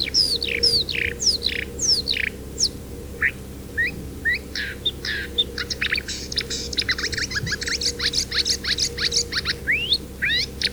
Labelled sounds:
Marsh Warbler (Acrocephalus palustris)